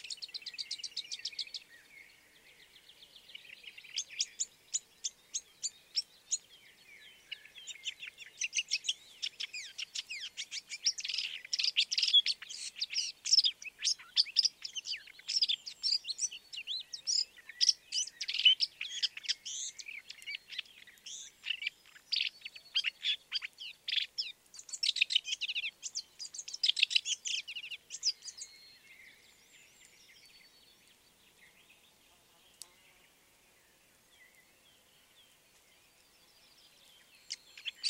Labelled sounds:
Red-backed Shrike (Lanius collurio)